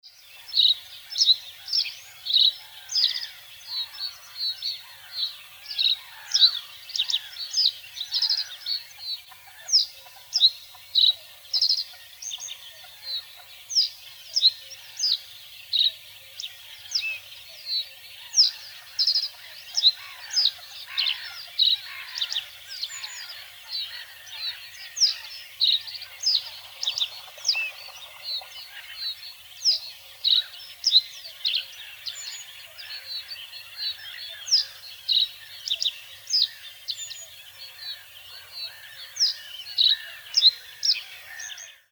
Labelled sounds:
Common Reed Bunting (Emberiza schoeniclus)
- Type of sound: song
- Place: Lindholm Hoved, Mossø, Ry, Skanderborg Municipality, Central Denmark Region, Denmark
- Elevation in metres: 20
- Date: 1999-04-11 19:30